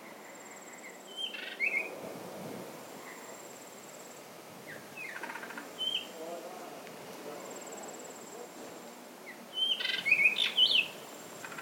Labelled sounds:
Little Rock Thrush (Monticola rufocinereus)